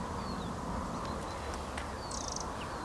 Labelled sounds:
Mistle Thrush (Turdus viscivorus)
- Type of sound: flight call
- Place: Wijk bij Duurstede, Wijk bij Duurstede, Utrecht, Netherlands
- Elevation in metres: 4
- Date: 2020-10-11 9:08
- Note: Flight calls given during autumn migration. Olympus LS12 with 2 Primo EM172 mics